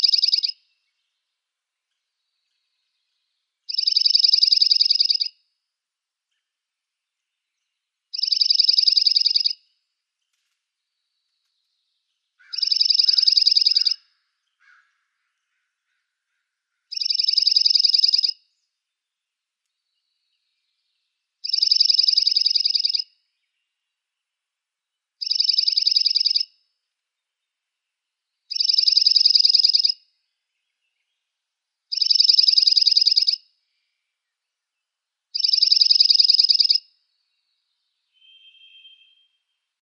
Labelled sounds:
Dark-eyed Junco (Junco hyemalis)
- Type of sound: song